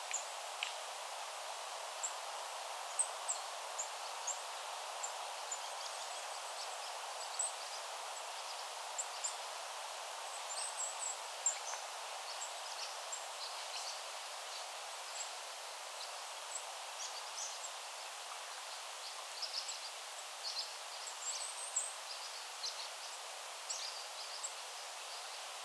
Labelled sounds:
Goldcrest (Regulus regulus)